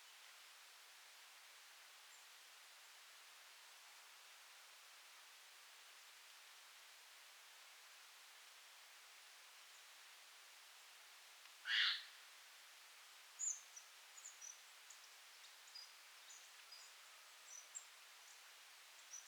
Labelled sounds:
Eurasian Jay (Garrulus glandarius)